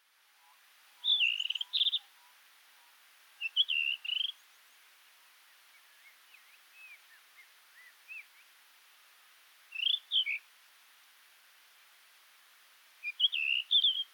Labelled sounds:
Rufous-tailed Scrub Robin (Cercotrichas galactotes)
- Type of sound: song
- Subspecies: minor
- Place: Lompoul, Louga Region, Senegal
- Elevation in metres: 20
- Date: 2019-12-01 08:30
- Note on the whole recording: Probably same bird as XC509745